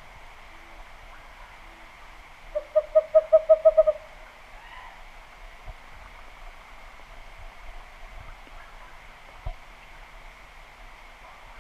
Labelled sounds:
Western Screech Owl (Megascops kennicottii)
- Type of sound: song